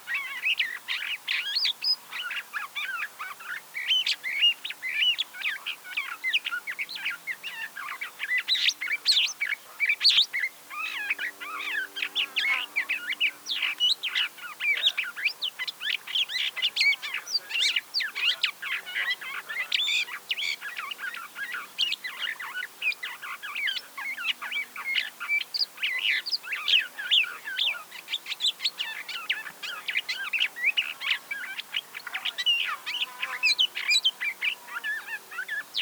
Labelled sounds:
Bendire's Thrasher (Toxostoma bendirei)
- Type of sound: song